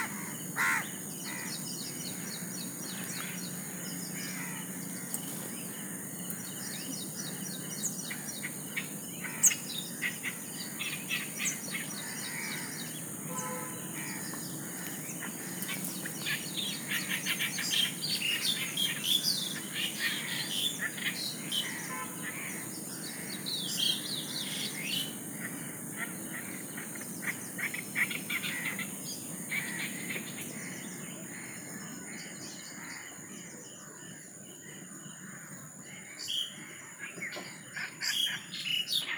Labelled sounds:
Clamorous Reed Warbler (Acrocephalus stentoreus)
- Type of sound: song